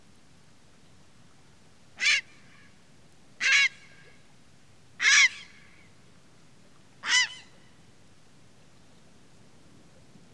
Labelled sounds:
Grey Heron (Ardea cinerea)
- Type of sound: nocturnal flight call
- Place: Ballyvoge, Cork, County Cork, Ireland
- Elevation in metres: 20
- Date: 2022-08-15 02:00